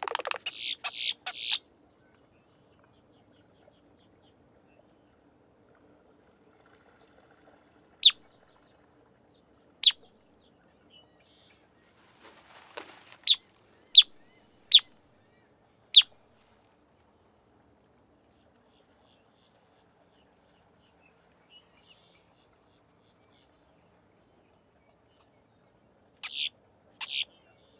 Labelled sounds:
Boat-tailed Grackle (Quiscalus major)